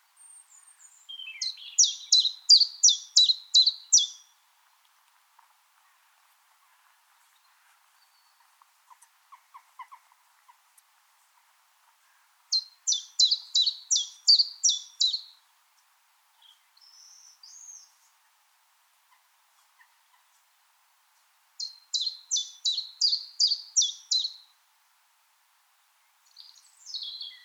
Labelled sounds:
Common Chiffchaff (Phylloscopus collybita)
- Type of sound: song